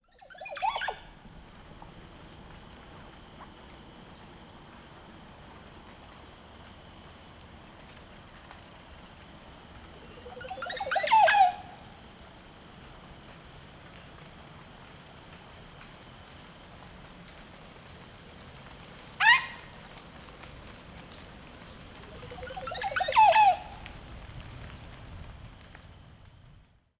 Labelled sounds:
Montezuma Oropendola (Psarocolius montezuma)
- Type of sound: call, song
- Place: Arenal Volcano National Park, San Carlos, Provincia de Alajuela, Costa Rica
- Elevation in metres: 550
- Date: 2017-11-15 14:30
- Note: SennheiserME66-K6/ZOOM H2n ; High Pass Filter 100Hz 6db